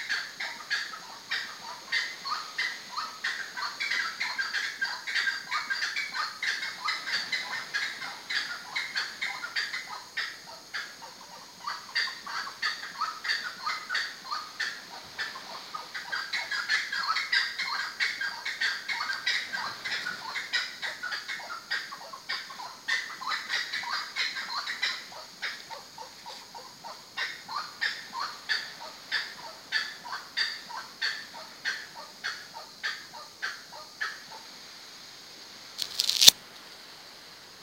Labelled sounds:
Brown Wood Rail (Aramides wolfi)
- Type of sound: song